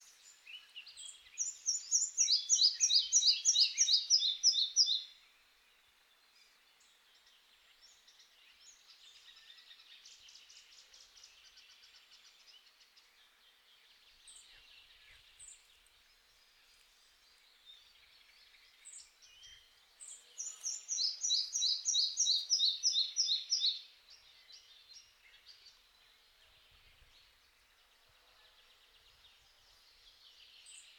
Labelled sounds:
Red-breasted Flycatcher (Ficedula parva)
- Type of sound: song
- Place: Celic-Dere Monastery, Dobrogea, Romania
- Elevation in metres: 110
- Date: 2010-05-01 10:00
- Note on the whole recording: male, adult, singing in close proximity after tape-luring